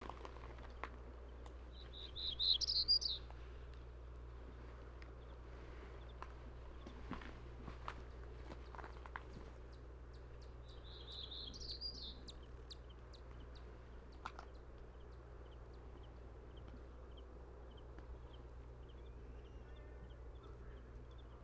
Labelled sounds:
Black-throated Grey Warbler (Setophaga nigrescens)
- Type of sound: song
- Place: Grand Canyon Village, Coconino County, Arizona, United States
- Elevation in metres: 2200
- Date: 2018-05-24 08:00